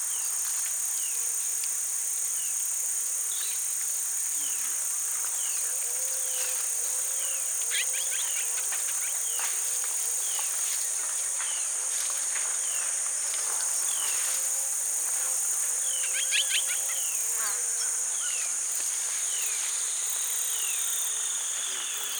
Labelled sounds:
Black-billed Seed Finch (Sporophila atrirostris)
- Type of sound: call